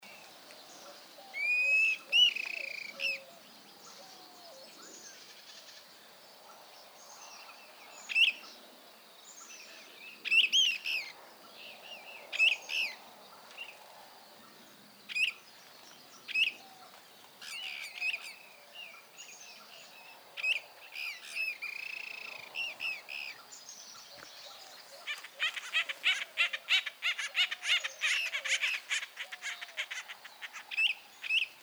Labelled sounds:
Dusky-capped Flycatcher (Myiarchus tuberculifer)
- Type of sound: call
- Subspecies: olivascens
- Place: Portal, Arizona, United States
- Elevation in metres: 1400
- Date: 2012-06-22 06:40
- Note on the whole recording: interaction calls; 5th recording of these birds on this date